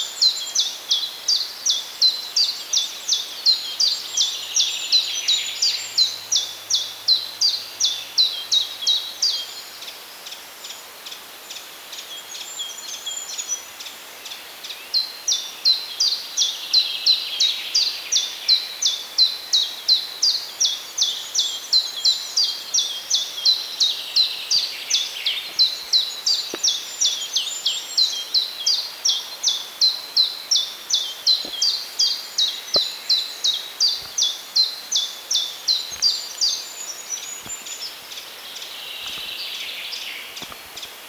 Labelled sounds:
Common Chiffchaff (Phylloscopus collybita)
- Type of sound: song